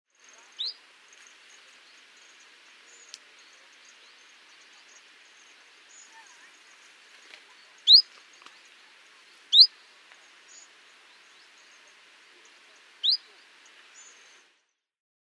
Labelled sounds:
Common Chiffchaff (Phylloscopus collybita)
- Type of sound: call
- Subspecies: collybita
- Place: Vysoké Tatry, Poprad, Prešovský kraj, Slovakia
- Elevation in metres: 1700
- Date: 2020-08-08 15:00